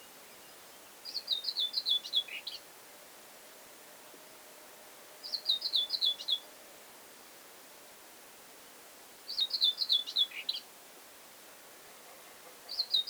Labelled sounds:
Common Whitethroat (Curruca communis)
- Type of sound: song